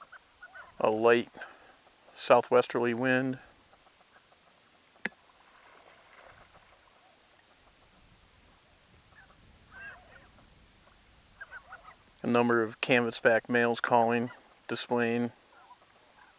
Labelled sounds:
Canvasback (Aythya valisineria)
- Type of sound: song